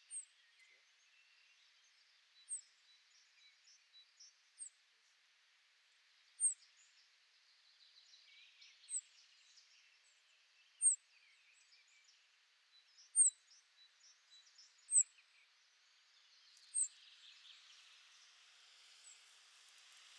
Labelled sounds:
Rock Bunting (Emberiza cia)